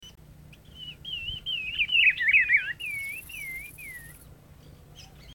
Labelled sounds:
Rufous-browed Peppershrike (Cyclarhis gujanensis)
- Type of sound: song
- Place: Assentamentos no pé da Serra Grande-Pão de Açúcar-alagoas-Brasil, Brazil
- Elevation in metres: 200
- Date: 2012-07-15 13:53
- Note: carritira da femea. Vi dois individuos e enquanto um cantava o outro dava carritira no qual acredito que seja a femea pois são pássaros agressivos e não deixaria outro macho invadir seu território